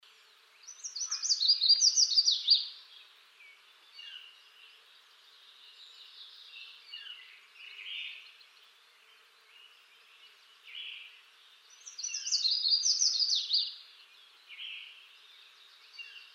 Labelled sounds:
Red-faced Warbler (Cardellina rubrifrons)
- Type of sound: song
- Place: Twilight Campground, Pinaleno Mountains, Graham County, Arizona, United States
- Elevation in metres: 2300
- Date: 2016-05-20 06:24
- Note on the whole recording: singing from inside medium stature Douglas Firs; Individual No 6 recorded today